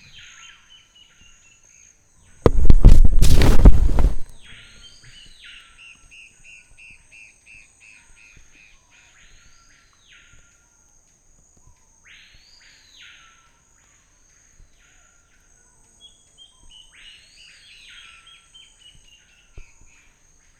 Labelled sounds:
Yellow-browed Antbird (Hypocnemis hypoxantha)
- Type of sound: song